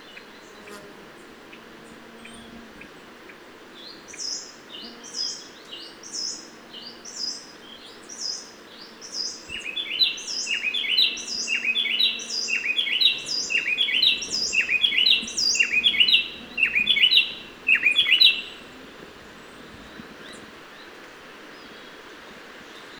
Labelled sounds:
Andean Solitaire (Myadestes ralloides)
- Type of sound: call